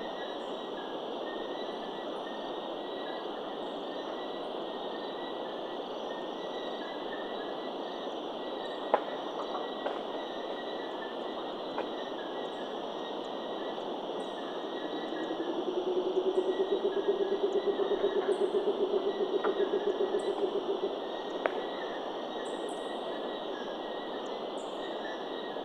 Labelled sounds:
Usambara Eagle-Owl (Bubo vosseleri)
- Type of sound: song